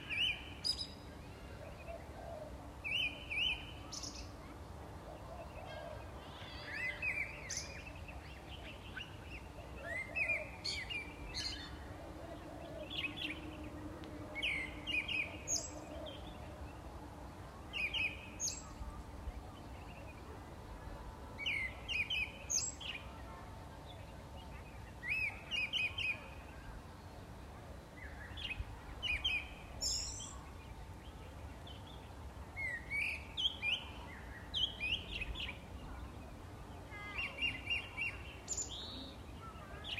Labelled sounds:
Black-breasted Thrush (Turdus dissimilis)